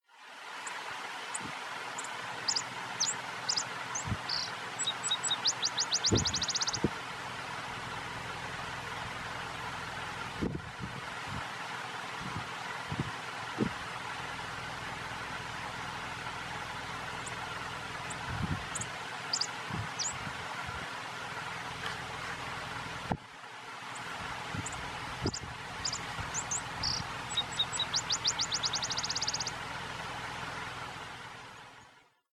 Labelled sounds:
Botteri's Sparrow (Peucaea botterii)
- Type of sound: song
- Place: Madera Canyon Rd Grasslands, Pima County, Arizona, United States
- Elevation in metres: 1200
- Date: 2015-04-20 05:55